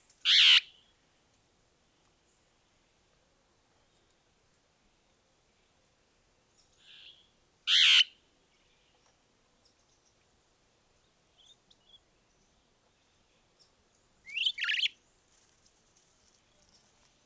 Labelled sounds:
Lesser Blue-eared Starling (Lamprotornis chloropterus)
- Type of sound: call